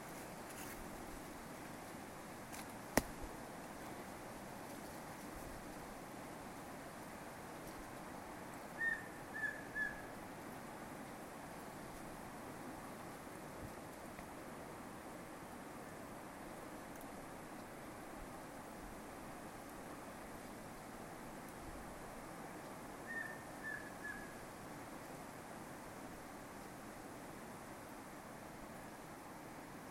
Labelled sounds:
Red-and-white Antpitta (Grallaria erythroleuca)
- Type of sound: song